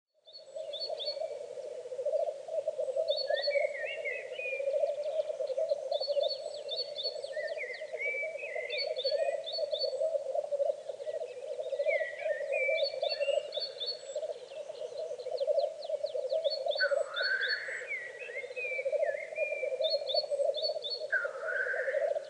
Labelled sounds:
Black Grouse (Lyrurus tetrix)
- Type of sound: song
- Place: Skyttorp-Knypplan area, Uppland, Sweden
- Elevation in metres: 70
- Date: 2013-04-27 06:10
- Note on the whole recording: Bubbling display interspersed with the raw "screams". Several males